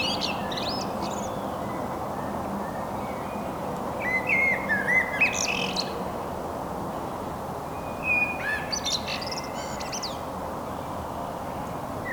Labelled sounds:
Common Blackbird (Turdus merula)
- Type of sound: song